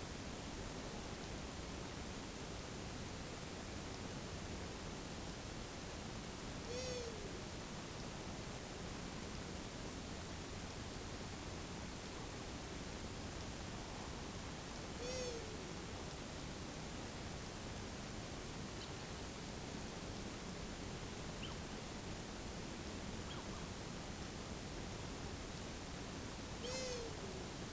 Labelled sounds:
Long-eared Owl (Asio otus)
- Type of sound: song